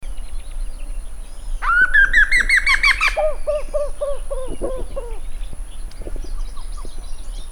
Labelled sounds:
Red-capped Coua (Coua ruficeps)
- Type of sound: song, bill snaps
- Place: Ampijoroa Station, Ankarafonsika NP, Mahajanga Prov., Madagascar
- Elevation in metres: 70
- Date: 2020-12-20 12:05